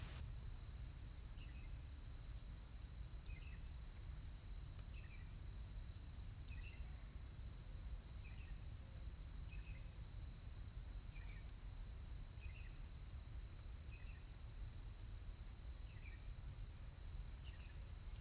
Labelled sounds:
Loggerhead Shrike (Lanius ludovicianus)
- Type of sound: call
- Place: Estero Bay Park, Lee County, Florida, United States
- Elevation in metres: 0
- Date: 2018-12-30 07:30